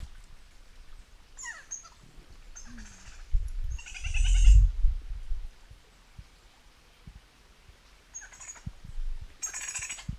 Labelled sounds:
Powerful Woodpecker (Campephilus pollens)
- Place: Serrania de Las Baldias, San Felix, Antioquia, Colombia
- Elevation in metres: 3100
- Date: 2023-12-21 09:30